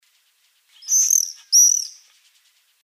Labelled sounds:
Common Swift (Apus apus)
- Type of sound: call
- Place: D, NW, LEV, Opladen. Imbacher Weg, Garten und Gartenbrachen, Germany
- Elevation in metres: 80
- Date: 2019-05-17 20:42
- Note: Two birds surrounding traditional nesting site in building